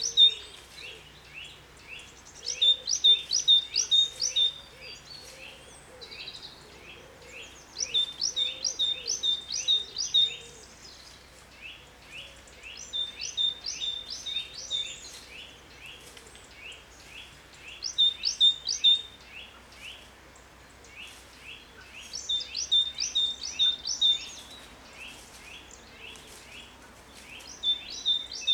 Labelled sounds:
Great Tit (Parus major)